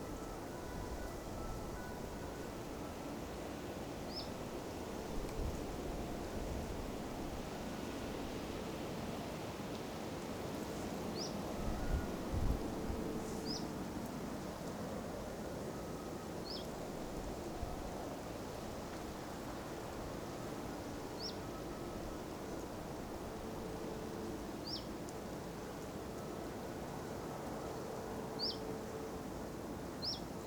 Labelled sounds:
Common Chiffchaff (Phylloscopus collybita)